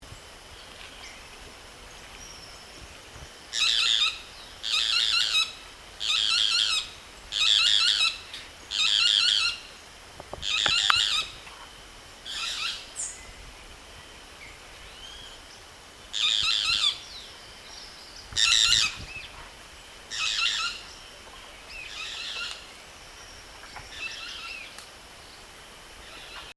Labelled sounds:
Boat-billed Flycatcher (Megarynchus pitangua)
- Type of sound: call
- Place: Reserva Ecológica de Guapi Açu (REGUA), RJ, Brazil
- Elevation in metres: 30
- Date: 2017-09-16 11:00
- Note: about 60ft away in early successional Atlantic rain forest